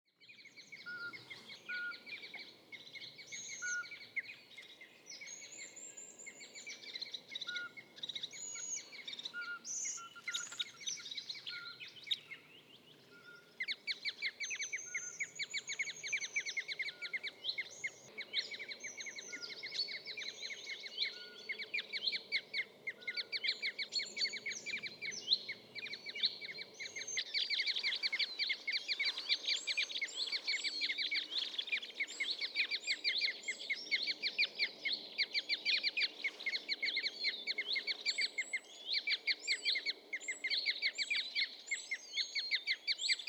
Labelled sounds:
Red Crossbill (Loxia curvirostra)
- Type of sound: alarm call, call
- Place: Tivedens National Park, Västergötland, Sweden
- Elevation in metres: 170
- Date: 2016-05-19 05:39
- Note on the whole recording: Alarm for a pair of Pygmy Owl. The high pitch call is female Pygmy Owl